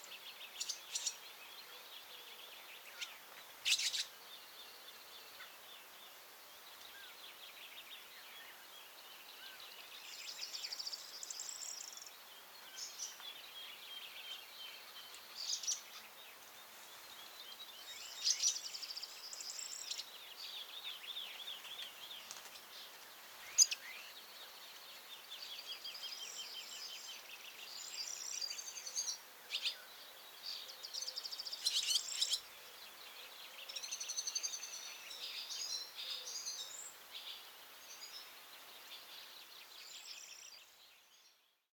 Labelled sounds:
Barn Swallow (Hirundo rustica)